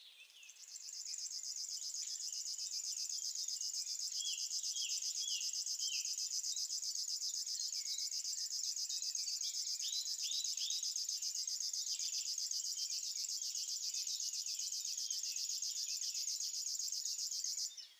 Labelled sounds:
River Warbler (Locustella fluviatilis)
- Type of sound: song
- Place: Sassegnies, Nord, Hauts-de-France, France
- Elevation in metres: 130
- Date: 2017-05-31 07:30